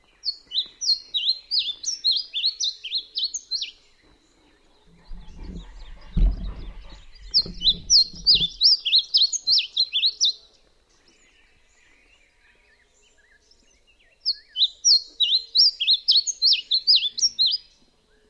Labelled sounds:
Orange-breasted Bunting (Passerina leclancherii)
- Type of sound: song
- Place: San Pedro La Junta, Puebla, Mexico
- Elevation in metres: 1100
- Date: 2016-07-15 09:30